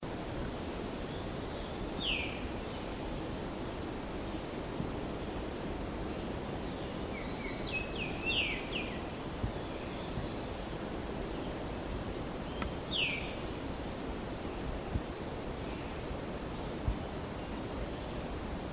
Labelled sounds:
Veery (Catharus fuscescens)
- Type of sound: call
- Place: Bashakill, Sullivan, New York, United States
- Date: 2013-05-27 16:20